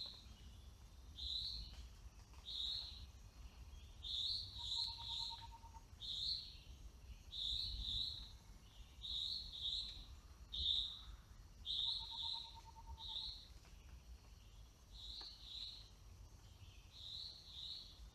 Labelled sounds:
Yellow-bellied Bulbul (Alophoixus phaeocephalus)
- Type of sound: alarm call